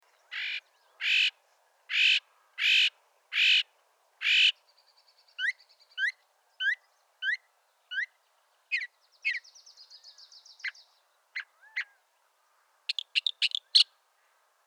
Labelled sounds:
Northern Mockingbird (Mimus polyglottos)
- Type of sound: imitation, song
- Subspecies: polyglottos
- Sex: male
- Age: adult
- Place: San Bernardino National Wildlife Refuge, Cochise County, Arizona, United States
- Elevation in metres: 1100
- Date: 2022-05-19 06:16
- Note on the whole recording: singing from five different perches and in level flight between them, 1-5 m up on top of low brush piles, mesquites, and lower branch of a cottonwood; mimicry incl. Phainopepla, kingbirds, Ash-throated Flycatcher, perhaps Brown-crested Flycatcher, Cactus Wren, perhaps W. Tanager